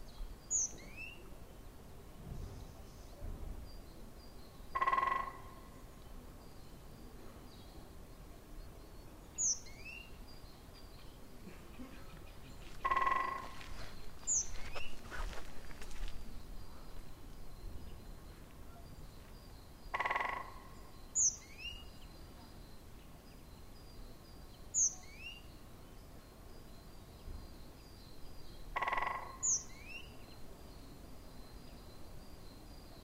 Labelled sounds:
Middle Spotted Woodpecker (Dendrocoptes medius)
- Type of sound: drumming
- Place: Kaniv, Cherkassy region, Ukraine
- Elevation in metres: 20
- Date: 2017-03-07 08:39